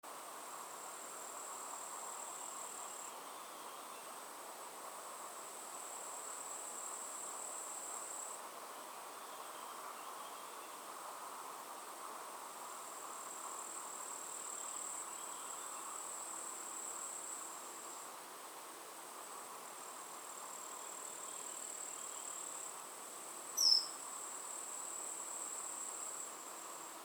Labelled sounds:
Common Kingfisher (Alcedo atthis)
- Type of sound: call
- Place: Bobingen / Schwettinger -in Bayern, Germany
- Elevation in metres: 516
- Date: 2018-07-09 14:30